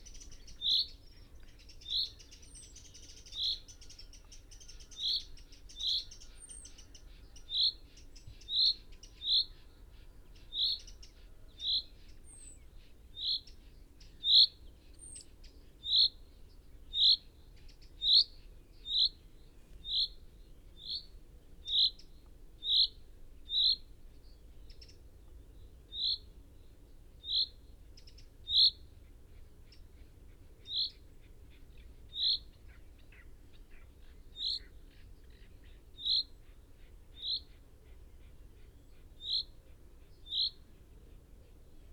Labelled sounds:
Common Chaffinch (Fringilla coelebs)
- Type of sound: call, song
- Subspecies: coelebs
- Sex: male
- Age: adult
- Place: Ryedale District, (near West Lutton), North Yorkshire, England, United Kingdom
- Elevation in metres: 90
- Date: 2020-03-20 07:03
- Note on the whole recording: Chaffinch call ... song ... dpa 4060s in parabolic to MixPre3 ... not filtered ... background noise